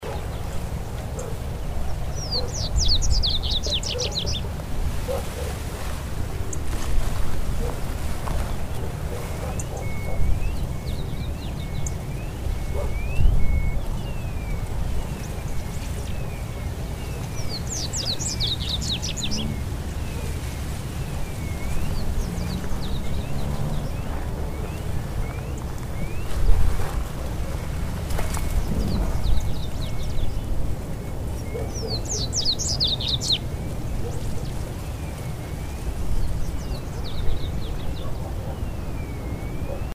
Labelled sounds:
Double-collared Seedeater (Sporophila caerulescens)
- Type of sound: song
- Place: Argentina Aeropuerto de la ciudad de San Luis, San Luis, Argentina
- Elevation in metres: 400
- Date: 2012-02-06